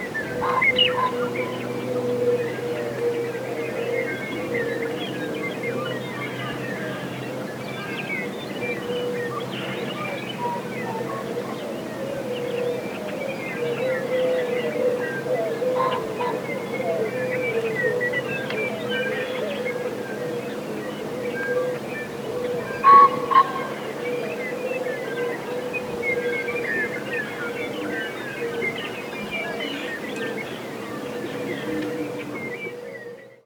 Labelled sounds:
Common Pheasant (Phasianus colchicus)
- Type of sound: song